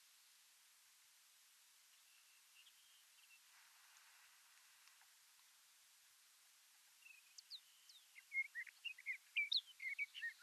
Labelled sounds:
Sage Thrasher (Oreoscoptes montanus)
- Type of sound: song